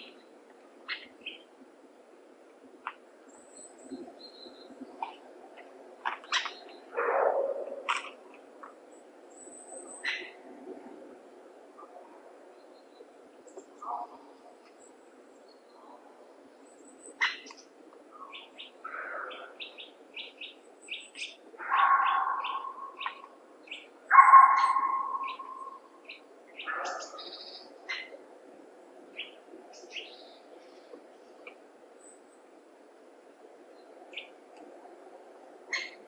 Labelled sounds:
Great Spotted Woodpecker (Dendrocopos major)
- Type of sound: alarm call